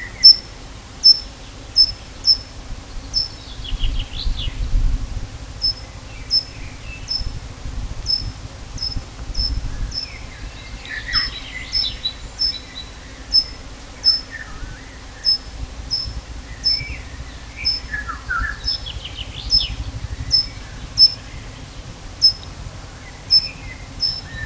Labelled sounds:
Short-toed Treecreeper (Certhia brachydactyla)
- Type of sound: call